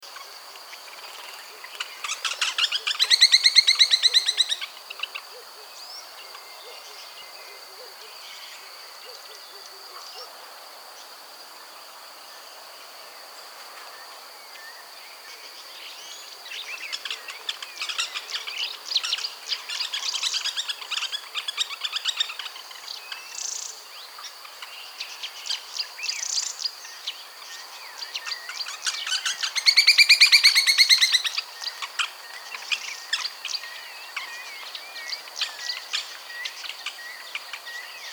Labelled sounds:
Eastern Grey Woodpecker (Dendropicos spodocephalus)
- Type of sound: call, song
- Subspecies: rhodeogaster
- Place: PDs Patch, W of Arusha, Arusha Region, Tanzania
- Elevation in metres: 1400
- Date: 2017-11-07 07:43
- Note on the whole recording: A probable split